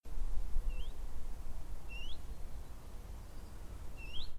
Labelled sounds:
Willow Warbler (Phylloscopus trochilus)
- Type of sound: call
- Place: Oxford Island, Lough Neagh, Co. Armagh, Northern Ireland, United Kingdom
- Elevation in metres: 10
- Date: 2014-08-08 09:30